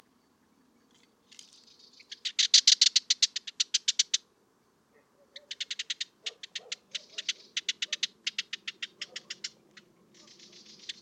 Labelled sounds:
Sardinian Warbler (Curruca melanocephala)
- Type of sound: call
- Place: El Garraf (near Sitges), Barcelona, Catalunya, Spain
- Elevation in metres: 340
- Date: 2020-01-03 17:00